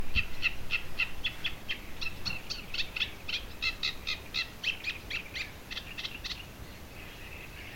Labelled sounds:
Eurasian Reed Warbler (Acrocephalus scirpaceus)
- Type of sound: song
- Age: adult
- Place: Montsià (near Riumar), Tarragona, Catalunya, Spain
- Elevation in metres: 0
- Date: 2021-07-06 09:00